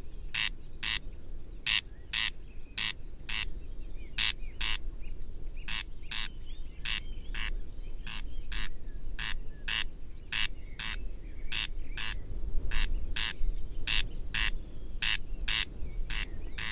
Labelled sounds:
Corn Crake (Crex crex)
- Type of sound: song